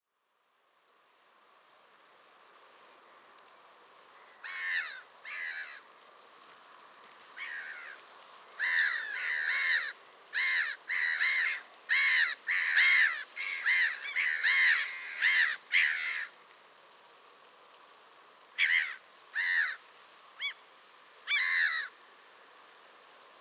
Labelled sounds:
Black-headed Gull (Chroicocephalus ridibundus)
- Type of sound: nocturnal flight call
- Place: Bodegraven, Bodegraven-Reeuwijk, Zuid-Holland, Netherlands
- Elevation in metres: 0
- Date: 2021-03-27 23:09